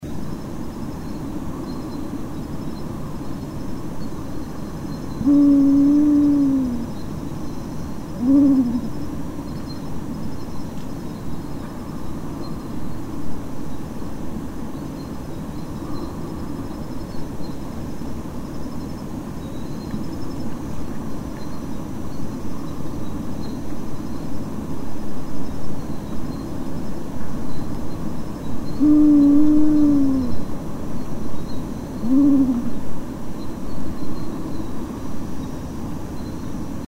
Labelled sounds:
Arabian Eagle-Owl (Bubo milesi)
- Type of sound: song
- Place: Wadi Darbat, Dhofar, Oman
- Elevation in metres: 280
- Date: 2014-01-04 04:23
- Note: Same individual as XC 371202. Bird singing at night in riverine forest. Recording Equipment: Telinga Pro 7 Stereo Dat Mic, Sounddevices 702